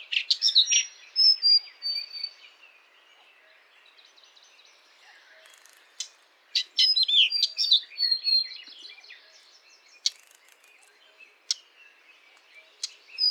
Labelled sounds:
Blunt-winged Warbler (Acrocephalus concinens)